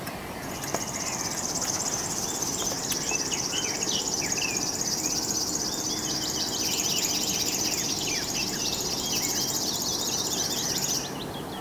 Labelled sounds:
River Warbler (Locustella fluviatilis)
- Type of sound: song
- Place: Rynningeviken, Örebro Municipality, Örebro län, Sweden
- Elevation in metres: 30
- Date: 2018-06-01 05:30